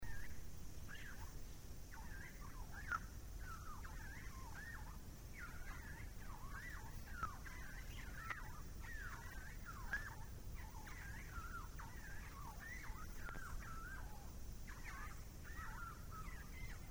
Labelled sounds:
Dusky Friarbird (Philemon fuscicapillus)
- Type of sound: song
- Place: Morotai, c km3 north of Sidowa, North Maluku, Indonesia
- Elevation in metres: 170
- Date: 2014-09-08 06:58